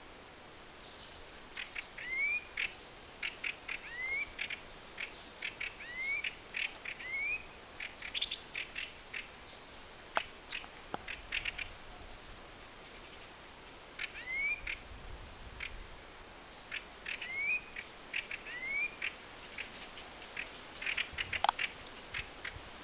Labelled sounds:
Puff-throated Babbler (Pellorneum ruficeps)
- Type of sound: call